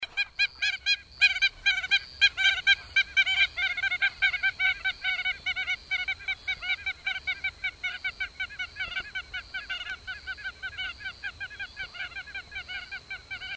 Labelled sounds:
Double-striped Thick-knee (Burhinus bistriatus)
- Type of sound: call
- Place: ANP Normandia, Jiquilisco, Usulutan, El Salvador
- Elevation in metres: 20
- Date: 2010-02-26 18:39